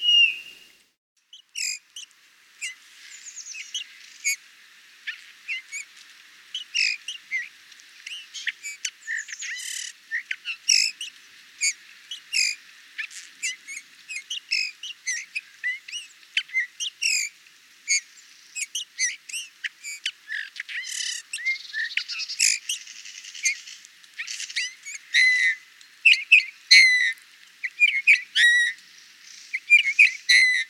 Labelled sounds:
Eurasian Bullfinch (Pyrrhula pyrrhula)